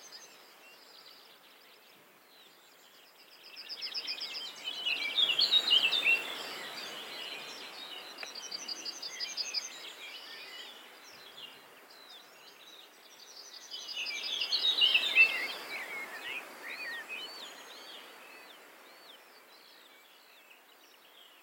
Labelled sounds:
Eurasian Skylark (Alauda arvensis)
- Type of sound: song